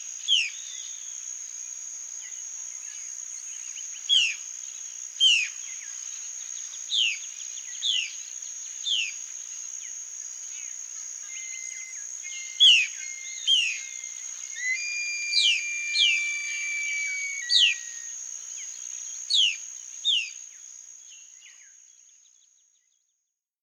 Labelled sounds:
Great Black Hawk (Buteogallus urubitinga)
- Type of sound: song